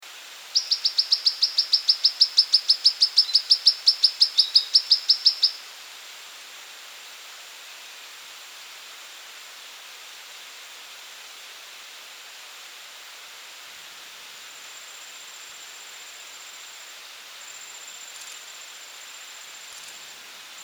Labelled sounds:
Northern Tufted Flycatcher (Mitrephanes phaeocercus)
- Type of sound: call
- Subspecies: berlepschi
- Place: Cerro Pirre (middle), Panama
- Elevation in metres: 600
- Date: 2016-12-15